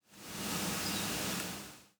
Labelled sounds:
Ortolan Bunting (Emberiza hortulana)
- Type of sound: nocturnal flight call
- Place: Cordes-sur-Ciel, Tarn, Occitanie, France
- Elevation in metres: 280
- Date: 2022-09-05 03:50
- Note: High-pass filtered. hd-p2 + clippy em272